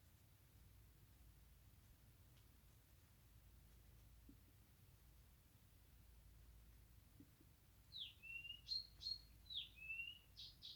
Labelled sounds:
Blyth's Reed Warbler (Acrocephalus dumetorum)
- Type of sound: song